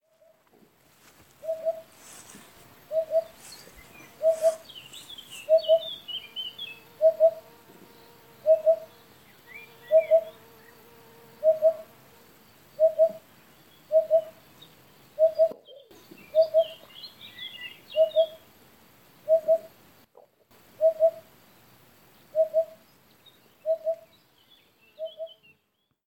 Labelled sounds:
Eurasian Hoopoe (Upupa epops)
- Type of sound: song
- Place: Saint-Arailles, Gers, Occitanie, France
- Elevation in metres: 170
- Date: 2020-05-02 15:30